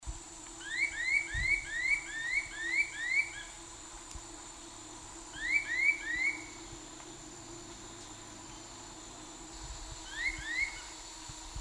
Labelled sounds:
Citron-bellied Attila (Attila citriniventris)
- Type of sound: song
- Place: Allpahuayo Mishana National Reserve, Loreto, Peru
- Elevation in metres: 120
- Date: 2011-11-11